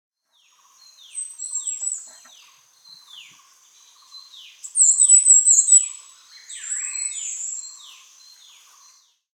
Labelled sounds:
Chestnut-crowned Warbler (Phylloscopus castaniceps)
- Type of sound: song
- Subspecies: butleri
- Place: Fraser's Hill, Pahang, Malaysia
- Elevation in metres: 1200
- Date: 2019-09-12 08:30